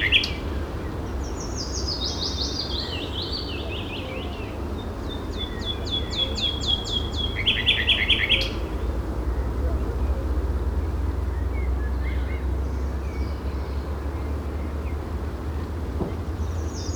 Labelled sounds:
Common Nightingale (Luscinia megarhynchos)
- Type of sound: song